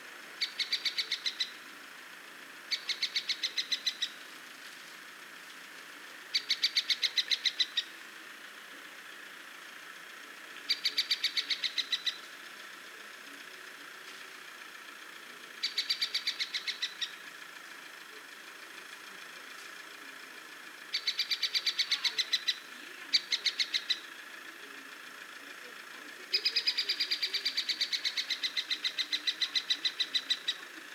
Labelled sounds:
Middle Spotted Woodpecker (Dendrocoptes medius)